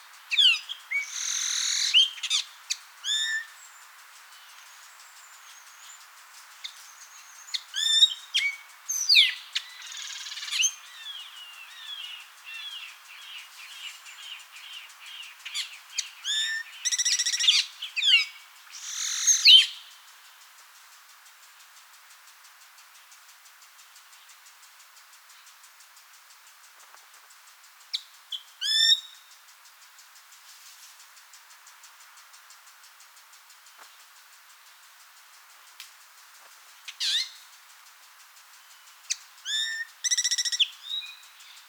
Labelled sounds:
Austral Blackbird (Curaeus curaeus)
- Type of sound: song